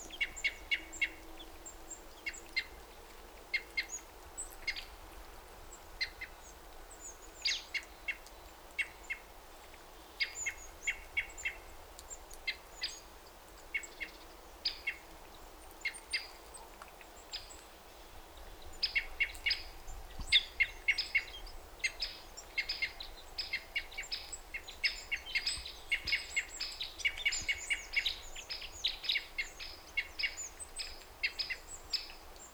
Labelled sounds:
Red Crossbill (Loxia curvirostra)